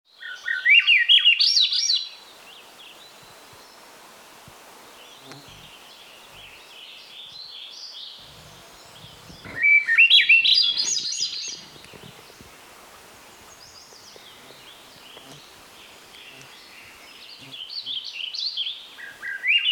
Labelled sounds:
Swainson's Thrush (Catharus ustulatus)
- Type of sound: song
- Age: adult
- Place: Tyaughton Lake, British Columbia, Canada
- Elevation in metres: 1000
- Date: 1990-07-15 08:00
- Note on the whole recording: Stereo with two Sennheiser mics with analog cassette recorder